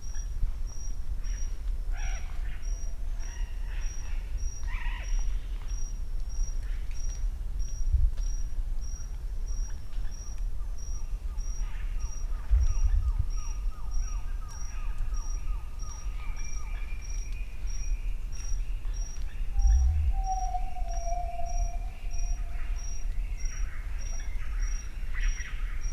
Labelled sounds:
Yellow-legged Tinamou (Crypturellus noctivagus)
- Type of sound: song